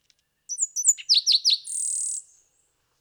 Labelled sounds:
Collared Towhee (Pipilo ocai)
- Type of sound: song
- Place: San Augustin Etla, camino al bosque, Mexico
- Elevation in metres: 1900
- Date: 2022-07-01 08:50